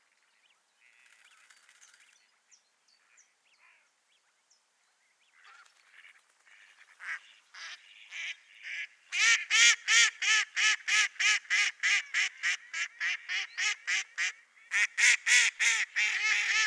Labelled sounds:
Mallard (Anas platyrhynchos)
- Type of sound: mâle ayant perdu sa femelle
- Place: Hensies, Hainaut, Wallonie, Belgium
- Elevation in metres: 20
- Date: 2018-09-17 06:00